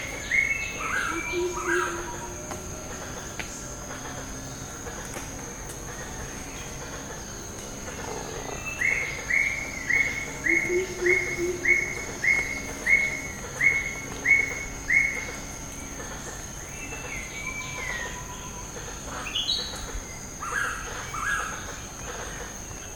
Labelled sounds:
Blue-winged Pitta (Pitta moluccensis)
- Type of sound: song
- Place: Taman Negara, Pahang, Malaysia
- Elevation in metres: 120
- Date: 2019-04-20 07:33